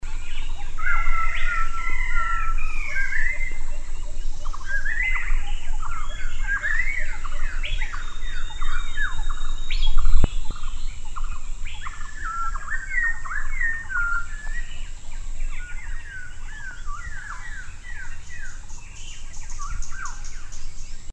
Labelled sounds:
Chestnut-backed Laughingthrush (Pterorhinus nuchalis)
- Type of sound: song
- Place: Digboi Oilfields, Assam, India
- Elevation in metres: 240
- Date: 2011-04-09 07:10
- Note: sometimes placed in genus Dryonastes